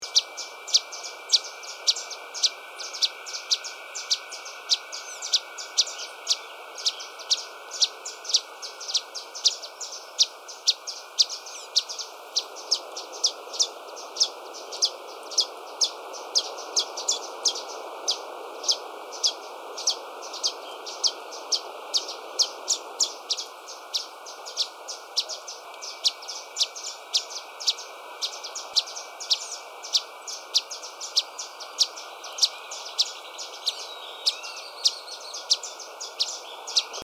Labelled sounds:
American Yellow Warbler (Setophaga aestiva)
- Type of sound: call
- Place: Rio Guanabano, Chiriqui Province, Panama
- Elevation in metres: 0
- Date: 2009-03-22 17:40